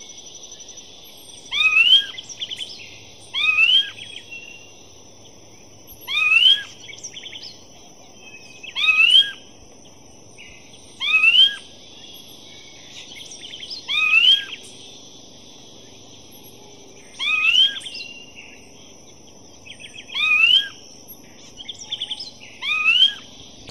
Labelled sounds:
Ecuadorian Thrush (Turdus maculirostris)
- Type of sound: call